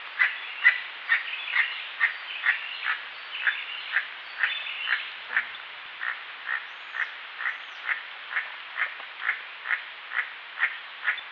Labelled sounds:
White-throated Toucanet (Aulacorhynchus albivitta)
- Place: Cabañas San Isidro, Cosanga, Quijos, Napo, Ecuador
- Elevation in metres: 2100
- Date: 2021-09-28 10:30
- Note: Southern Emerald-Toucanet